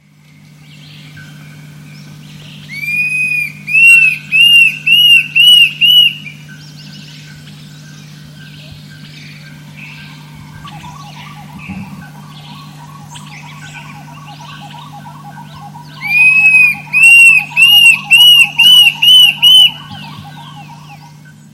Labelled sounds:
Tufted Antshrike (Mackenziaena severa)
- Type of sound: song
- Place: Alto Ribeira State Park (PETAR), São Paulo State, Brazil
- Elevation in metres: 500
- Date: 2008-10-30